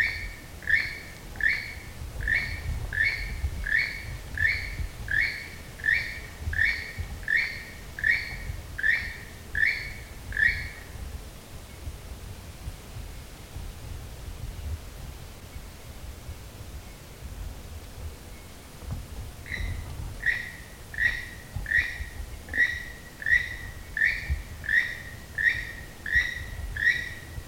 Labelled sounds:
Keel-billed Toucan (Ramphastos sulfuratus)
- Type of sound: song